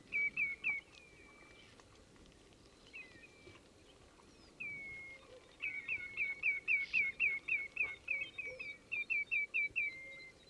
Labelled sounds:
Common Greenshank (Tringa nebularia)
- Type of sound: flight call
- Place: Genêts, Manche, Normandie, France
- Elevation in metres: 10
- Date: 2021-04-15 18:30